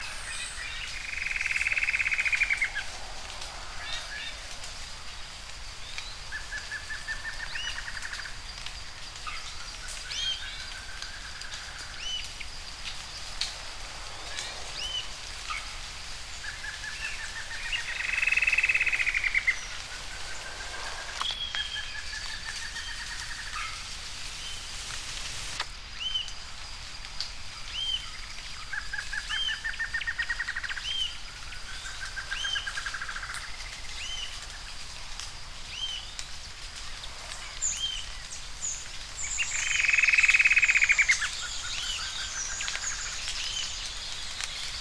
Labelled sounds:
Black-capped Antwren (Herpsilochmus atricapillus)
- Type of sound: song
- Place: Chapada de Araripe, Ceará, Brazil
- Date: 2004-01-29 07:00
- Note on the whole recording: ID certainty 100%. (Archiv. tape 304 side A track 2 seq. A)